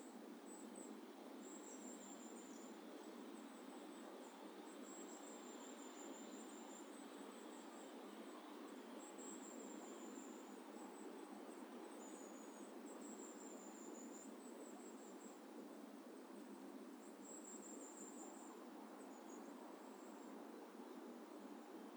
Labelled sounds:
Long-tailed Tit (Aegithalos caudatus)